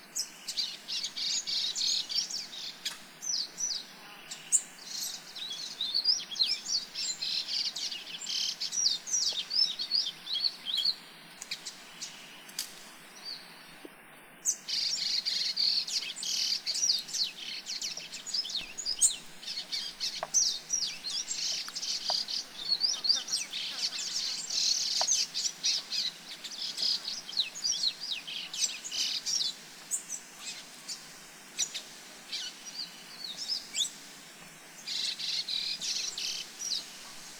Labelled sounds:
Yellow-bellied Seedeater (Sporophila nigricollis)
- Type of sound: song